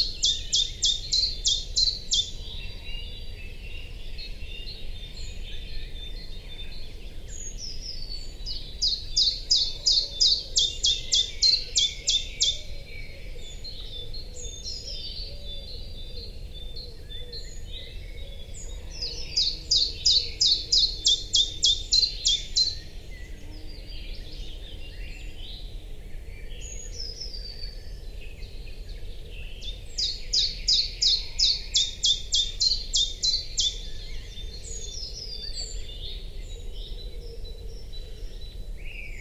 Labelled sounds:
Common Chiffchaff (Phylloscopus collybita)
- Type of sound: song